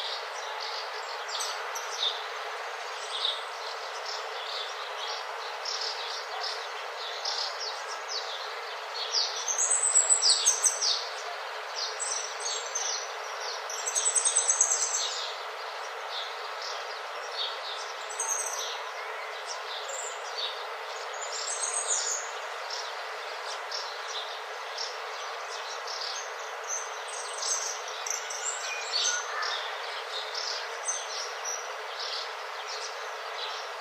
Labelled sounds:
Little Swift (Apus affinis)
- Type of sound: flight call